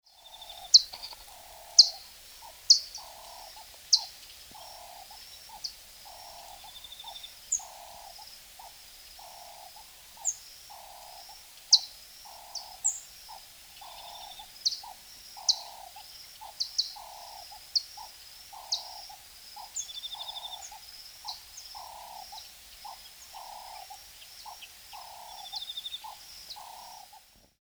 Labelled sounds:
Western Violet-backed Sunbird (Anthreptes longuemarei)
- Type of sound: call
- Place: Kasanka National Park, Zambia
- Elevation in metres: 1200
- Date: 2020-06-21